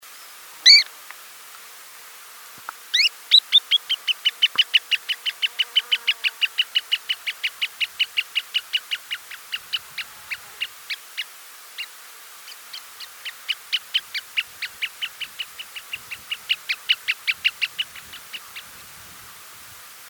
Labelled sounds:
Slender-billed Miner (Geositta tenuirostris)
- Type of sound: display flight
- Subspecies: tenuirostris
- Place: Sierra de Santa Victoria, Salta, Argentina
- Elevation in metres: 4400
- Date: 2006-12-07 10:19
- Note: I had to play back to the bird to get it to do this